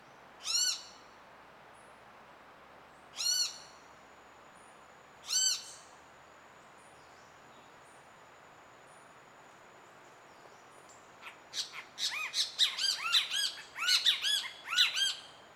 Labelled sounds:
Great Kiskadee (Pitangus sulphuratus)
- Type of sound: call, song
- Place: La Fortuna, San Carlos, Provincia de Alajuela, Costa Rica
- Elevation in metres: 360
- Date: 2018-11-30 00:00